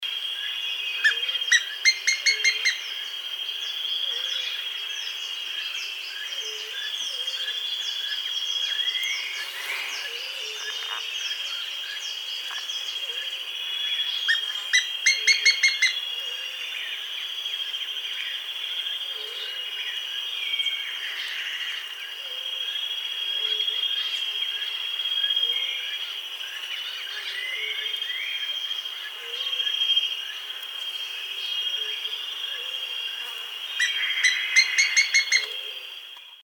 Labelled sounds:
Black-throated Tody-Tyrant (Hemitriccus granadensis)
- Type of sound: song
- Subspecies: lehmanni
- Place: RNA El Dorado, Sierra de Santa Marta, Magdalena, Colombia
- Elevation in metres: 1960
- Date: 2012-04-14 07:35